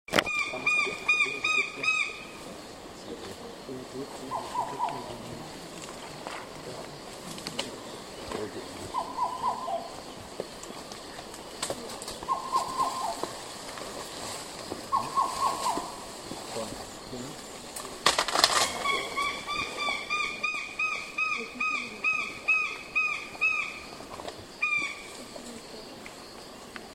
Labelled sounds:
Henst's Goshawk (Accipiter henstii)
- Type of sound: call
- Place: Ranomafana National Park, Haute Matsiatra, Fianarantsoa, Madagascar
- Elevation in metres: 1200
- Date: 2013-11-15 09:30